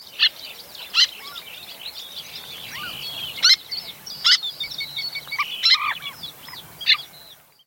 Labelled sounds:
Little Tern (Sternula albifrons)
- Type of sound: call
- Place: Puise, Ridala Parish, Lääne maakond, Estonia
- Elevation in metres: 0
- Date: 2008-05-03 07:00